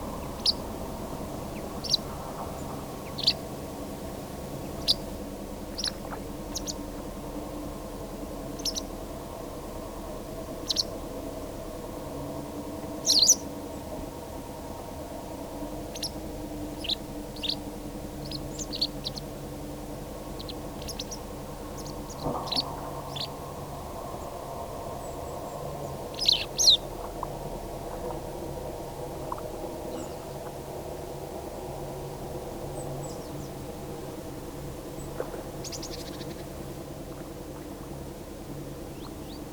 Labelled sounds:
White Wagtail (Motacilla alba)